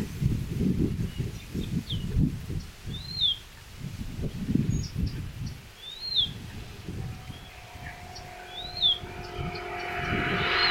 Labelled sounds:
Blyth's Reed Warbler (Acrocephalus dumetorum)